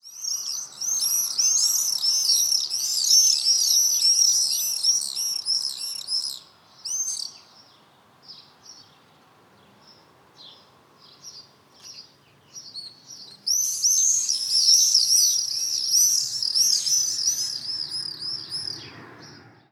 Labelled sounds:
Common Swift (Apus apus)
- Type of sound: flight call
- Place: Santa Maria (Laranjais), Tavira, Faro, Portugal
- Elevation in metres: 10
- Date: 2020-05-26 10:47